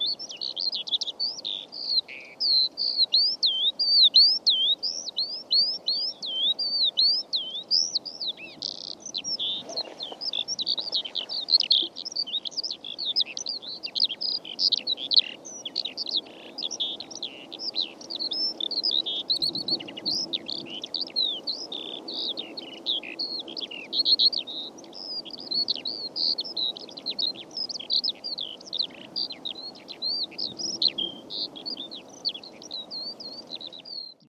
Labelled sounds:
Eurasian Skylark (Alauda arvensis)
- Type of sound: song